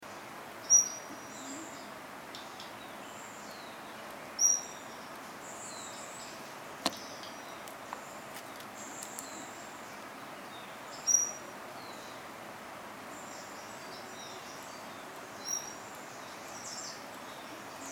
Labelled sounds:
Indian Blue Robin (Larvivora brunnea)
- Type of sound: call
- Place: Bhagwan Mahaveer Sanctuary And Mollem National Park (near Mollem), South Goa, Goa, India
- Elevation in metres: 220
- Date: 2017-02-02 14:00